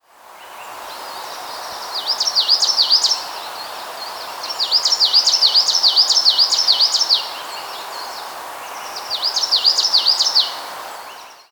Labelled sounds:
Coal Tit (Periparus ater)
- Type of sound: song
- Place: Tychy, Tychy, śląskie, Poland
- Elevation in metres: 280
- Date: 2019-02-27 11:30